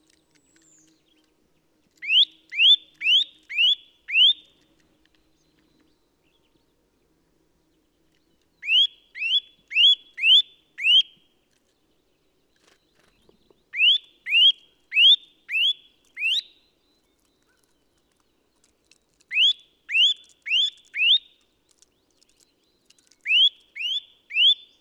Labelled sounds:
Eurasian Nuthatch (Sitta europaea)
- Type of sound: call